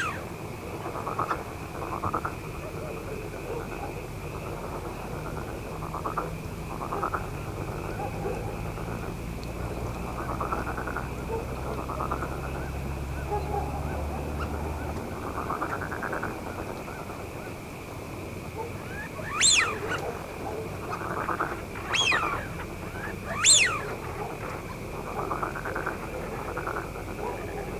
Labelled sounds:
Eurasian Wigeon (Mareca penelope)
- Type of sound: call